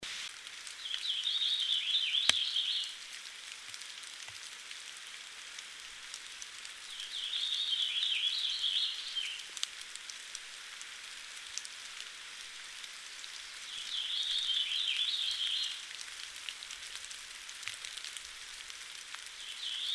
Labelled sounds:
Purple Finch (Haemorhous purpureus)
- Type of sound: song
- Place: Great SWamp NWR, Morris County, New Jersey, United States
- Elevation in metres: 70
- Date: 2000-05-17 09:20